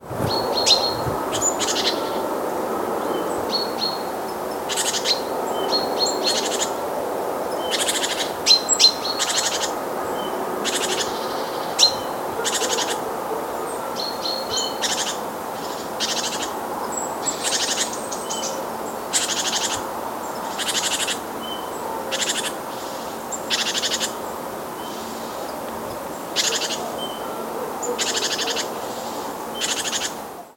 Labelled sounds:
Great Tit (Parus major)
- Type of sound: call
- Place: Arrondissement de Saint-Brieuc (near Caurel), Côtes-d'Armor, Bretagne, France
- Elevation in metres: 130
- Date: 2021-09-29 18:30